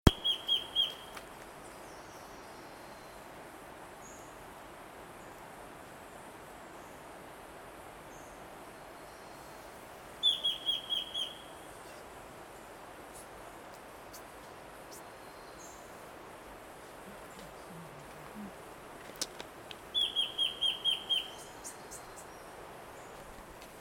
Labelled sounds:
Zeledon's Antbird (Percnostola zeledoni)
- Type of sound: song
- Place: Bosque de Paz Biological Reserve, Costa Rica
- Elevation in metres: 1500
- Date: 2019-03-11 08:30